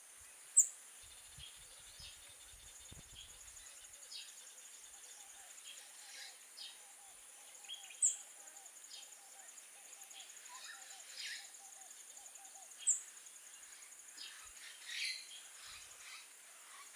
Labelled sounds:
African Pygmy Kingfisher (Ispidina picta)
- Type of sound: call
- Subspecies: picta
- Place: Wassadou, Tambacounda, Senegal
- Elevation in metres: 10
- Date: 2018-06-15 18:45
- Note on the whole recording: At start of recording and again from 0:47